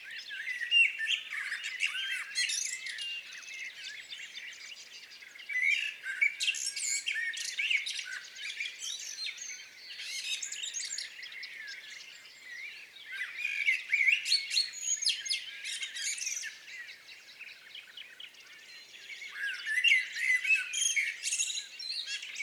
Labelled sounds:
Common Blackbird (Turdus merula)
- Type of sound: song